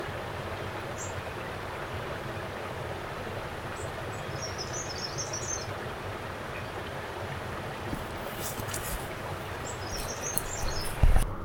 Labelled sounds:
Regal Sunbird (Cinnyris regius)
- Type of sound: call, song
- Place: Rwenzori Mountains, Western Region, Uganda
- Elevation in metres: 3170
- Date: 2023-06-28 16:30